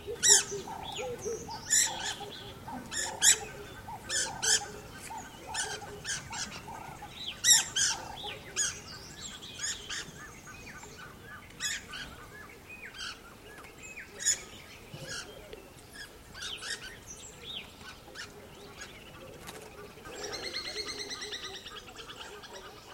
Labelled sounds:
Eastern Grey Woodpecker (Dendropicos spodocephalus)
- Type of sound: call, song
- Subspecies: rhodeogaster
- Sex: female, male
- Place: Rift Valley Resort, Lake Naivasha, Kenya
- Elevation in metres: 2100
- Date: 2014-12-09 06:30